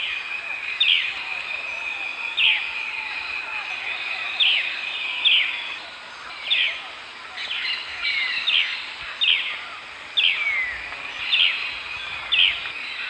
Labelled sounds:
Three-striped Flycatcher (Conopias trivirgatus)